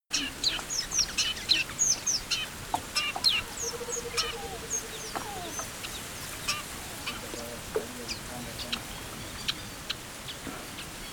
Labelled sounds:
Kilombero Weaver (Ploceus burnieri)
- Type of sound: song
- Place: Kilombero river (sailing on the river), near Ifakara bridge, Ulanga, Morogoro Region, Tanzania
- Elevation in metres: 245
- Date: 2019-06-29 09:20